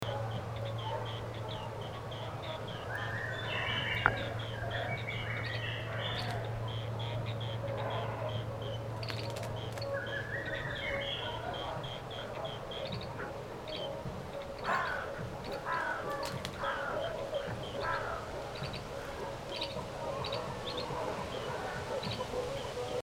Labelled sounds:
African Green Bee-eater (Merops viridissimus)
- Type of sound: alarm call, call
- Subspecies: cleopatra
- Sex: female, male
- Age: adult
- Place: Sheyakhah Oula, Aswan 1, Aswan Governorate, Egypt
- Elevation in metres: 90
- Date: 2022-01-20 08:30